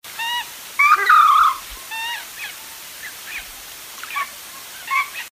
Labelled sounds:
Hooded Grebe (Podiceps gallardoi)
- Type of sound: song
- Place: Laguna LA4, Meseta Buenos Aires, Santa Cruz, Argentina
- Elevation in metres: 1400
- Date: 2017-02-05 08:30
- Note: Typical song from an adult searching for its chick, trying to feed it, with food in its mouth so song sounds kind of muffled. This often happens when the adult emerges from the water and can't immediately find its chick, either because the chick is diving or not immediately in sight. The birds in the recording were about 25ft from me. Amplified and high pass filter with Audacity